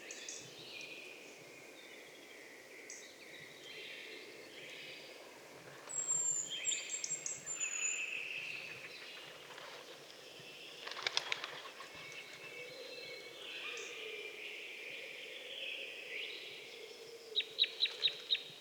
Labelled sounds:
Hazel Grouse (Tetrastes bonasia)
- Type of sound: song